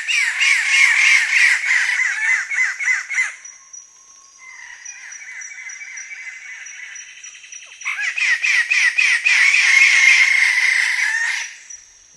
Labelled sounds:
Standardwing (Semioptera wallacii)